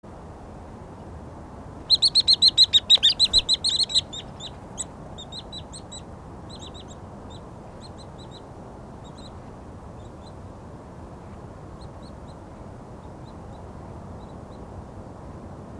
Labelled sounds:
Wood Sandpiper (Tringa glareola)
- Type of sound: flight call
- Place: Cheboksarskiy Rayon, Chuvashia, Russian Federation
- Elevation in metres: 80
- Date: 2019-08-13 07:30